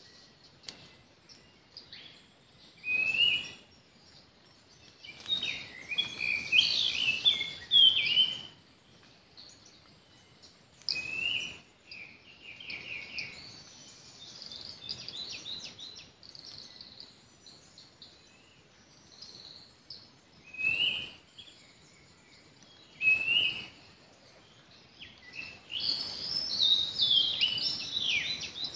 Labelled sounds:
Spot-throat (Modulatrix stictigula)
- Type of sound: song
- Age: adult
- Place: Magamba, west usambara, Tanzania
- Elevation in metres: 1700
- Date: 2022-11-13 8:42